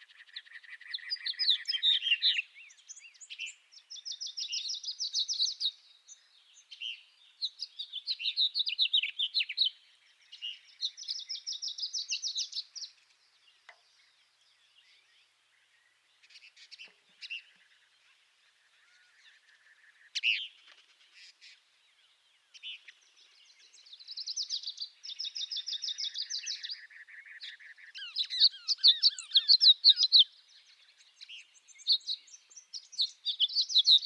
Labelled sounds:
House Finch (Haemorhous mexicanus)